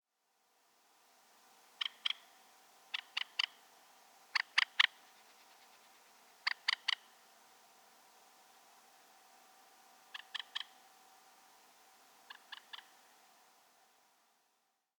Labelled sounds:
Common Moorhen (Gallinula chloropus)
- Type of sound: nocturnal flight call
- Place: Panazol, Haute-Vienne, Nouvelle-Aquitaine, France
- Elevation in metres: 300
- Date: 2021-05-01 04:52